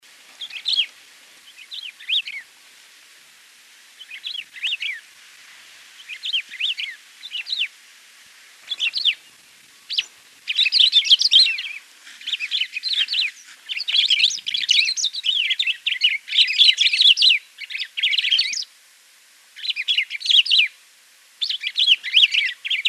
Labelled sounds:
Black-throated Saltator (Saltatricula atricollis)
- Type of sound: call, duet, song
- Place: Parque Nacional da Serra da Canastra, São Roque de Minas, Minas Gerais, Brazil
- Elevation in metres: 1400
- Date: 2002-09-29 7:40
- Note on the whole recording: DCB 422-6C